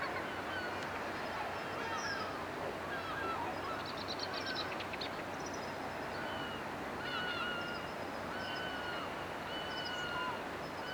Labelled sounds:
European Herring Gull (Larus argentatus)
- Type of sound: nocturnal flight call